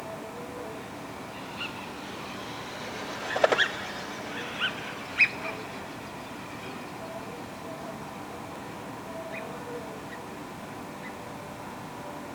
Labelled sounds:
Eurasian Wigeon (Mareca penelope)
- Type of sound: nocturnal flight call
- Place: Skanörs södra stadspark, Vellinge Municipality, Skåne län, Sweden
- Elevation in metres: 0
- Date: 2020-11-08 01:58